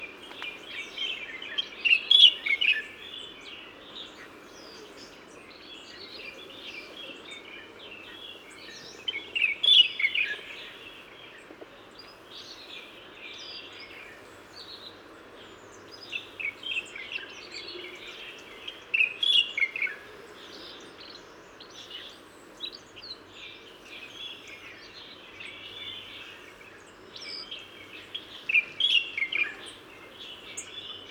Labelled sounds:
Light-vented Bulbul (Pycnonotus sinensis)
- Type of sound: song
- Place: Dongyin Nursery, Taiwan
- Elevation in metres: 20
- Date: 2021-04-17 06:30